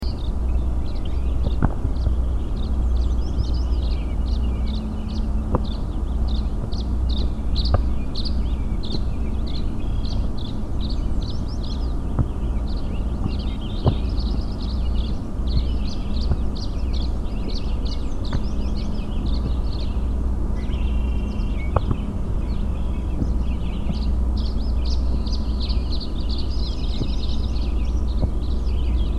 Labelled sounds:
Tree Swallow (Tachycineta bicolor)
- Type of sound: call
- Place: Wood Buffalo (near Fort McMurray), Division No. 16, Alberta, Canada
- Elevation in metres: 260
- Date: 2013-06-21 05:00